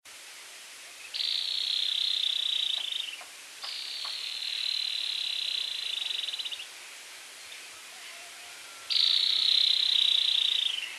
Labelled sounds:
Tufted Tit-Tyrant (Anairetes parulus)
- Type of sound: call
- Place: Piedra Azul Alto, Puerto Montt, Llanquihue, Los Lagos, Chile
- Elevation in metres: 100
- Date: 2020-03-01 12:00